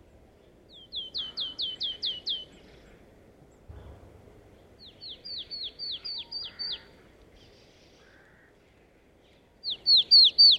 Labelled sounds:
Marsh Tit (Poecile palustris)